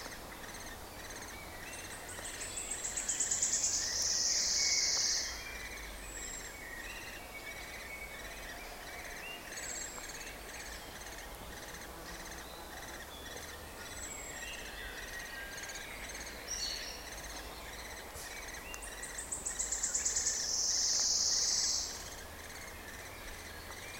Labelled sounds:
Wood Warbler (Phylloscopus sibilatrix)
- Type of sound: song